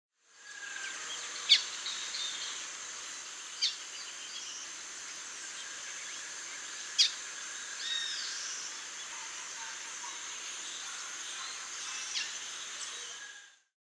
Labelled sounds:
Wing-barred Seedeater (Sporophila americana)
- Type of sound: call
- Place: Weg naar Zee, Paramaribo, Suriname
- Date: 2016-03-14